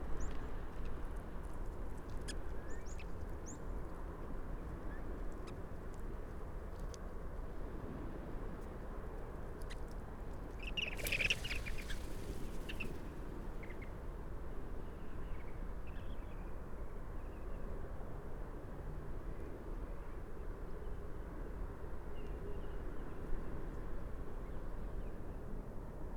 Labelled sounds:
Ruddy Turnstone (Arenaria interpres)
- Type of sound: call
- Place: Amble, Northumberland, England, United Kingdom
- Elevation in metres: 0
- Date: 2016-11-15 07:50
- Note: Turnstone calls ... not filtered ... parabolic ... background noise